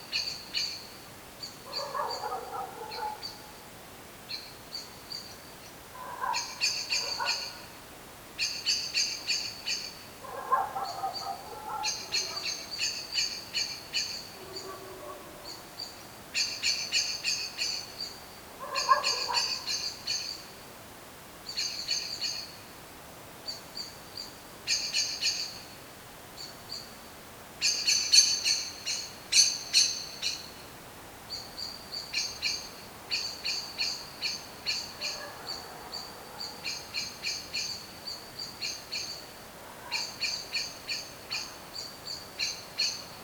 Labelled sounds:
Common Blackbird (Turdus merula)
- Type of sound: alarm call